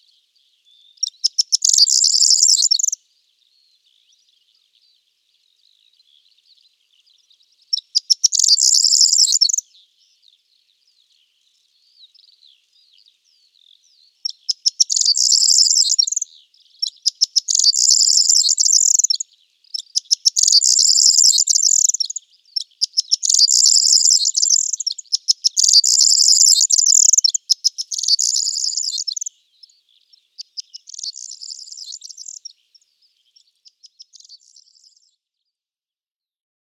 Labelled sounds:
Corn Bunting (Emberiza calandra)